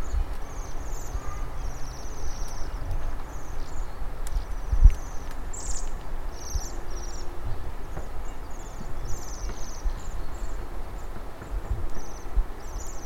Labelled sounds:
Bohemian Waxwing (Bombycilla garrulus)